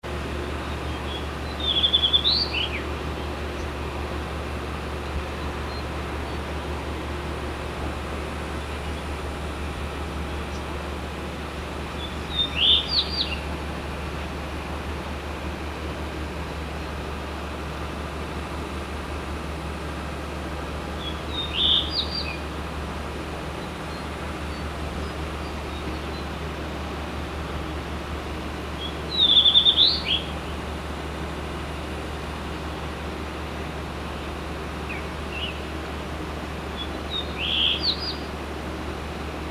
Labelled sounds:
Blue Rock Thrush (Monticola solitarius)
- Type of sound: song
- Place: Titop Island, Cat Hai District, Hai Phong, Vietnam
- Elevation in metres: 10
- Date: 2013-04-28 06:00
- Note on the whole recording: Bird not seen but several were seen amongst the limestone karsts protruding from the water around us. I recorded this from our boat